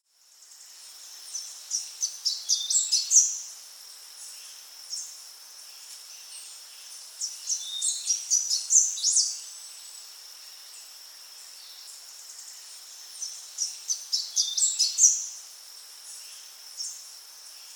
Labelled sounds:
Chestnut-capped Warbler (Basileuterus delattrii)
- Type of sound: song
- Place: Talari Mountain Lodge, Costa Rica
- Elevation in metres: 850
- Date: 2019-07-22 10:30
- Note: Along the entrance road